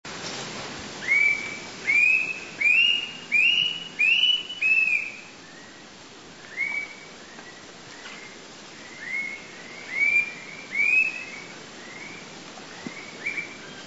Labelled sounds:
Grey-hooded Attila (Attila rufus)
- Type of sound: song
- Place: Cabanas do Lago, Sao Paulo, Brazil
- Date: 1997-09-11